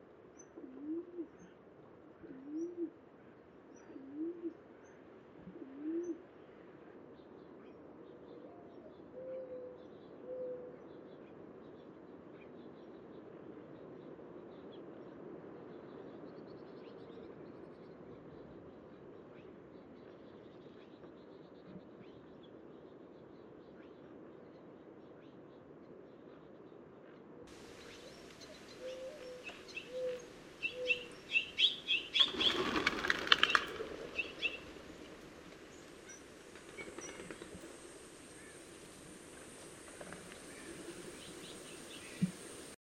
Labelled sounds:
Band-tailed Pigeon (Patagioenas fasciata)